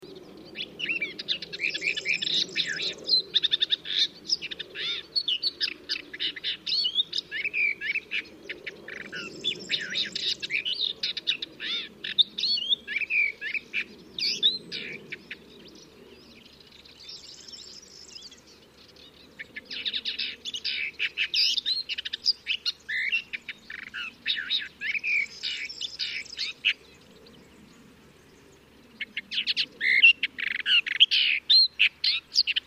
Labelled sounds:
Western Orphean Warbler (Curruca hortensis)
- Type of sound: song
- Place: Plans de la Vinya nova, Collbató, Catalunya, Spain
- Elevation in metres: 440
- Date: 2016-05-21 09:05